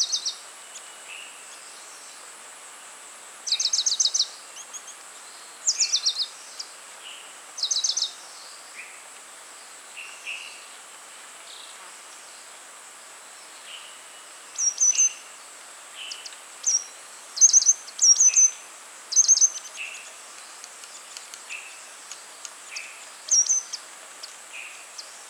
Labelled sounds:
Fire-capped Tit (Cephalopyrus flammiceps)